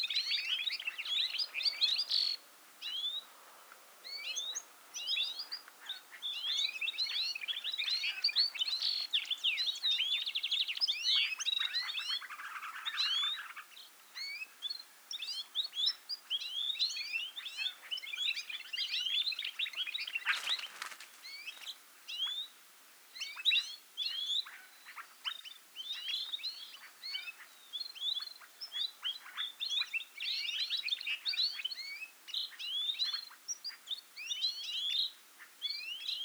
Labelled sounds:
Yemen Linnet (Linaria yemenensis)
- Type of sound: song